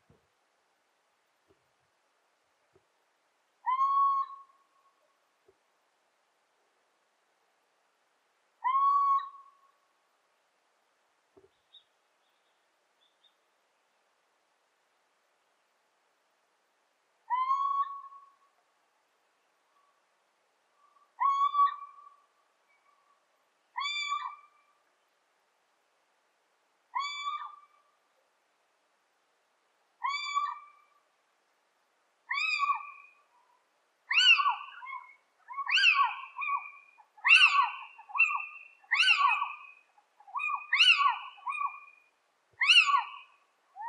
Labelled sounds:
Little Owl (Athene noctua)
- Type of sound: flight call